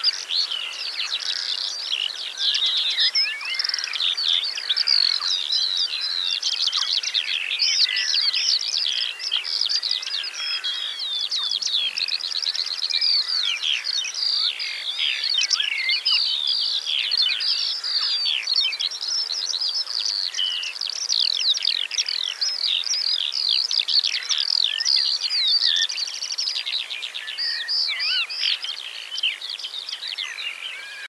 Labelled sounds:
Eurasian Skylark (Alauda arvensis)